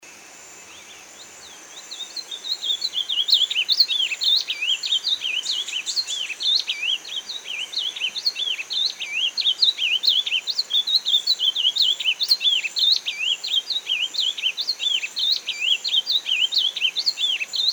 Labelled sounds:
Ultramarine Grosbeak (Cyanoloxia brissonii)
- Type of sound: song
- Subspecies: sterea
- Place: PP Urugua-i, Misiones, Argentina
- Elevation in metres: 375
- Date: 2002-11-19 18:23
- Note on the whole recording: Humid forest. Probably a male (seen after playback)